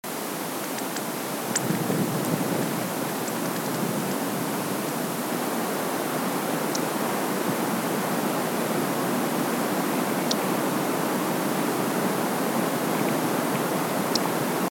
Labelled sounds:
Black-hooded Sierra Finch (Phrygilus atriceps)
- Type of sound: flight call
- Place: Oruro: Volcán Sajama, Bolivia
- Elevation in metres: 4500
- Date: 1987-04-29